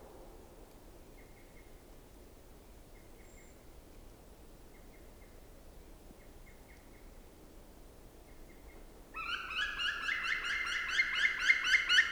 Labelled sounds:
Black Woodpecker (Dryocopus martius)